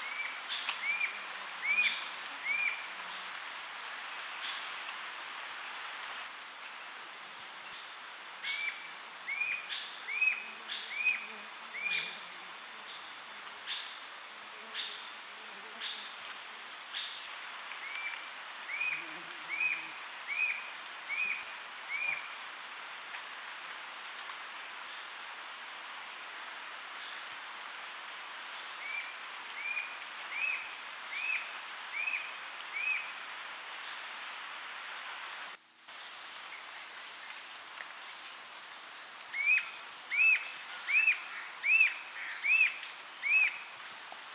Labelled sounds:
Sclater's Antwren (Myrmotherula sclateri)
- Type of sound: song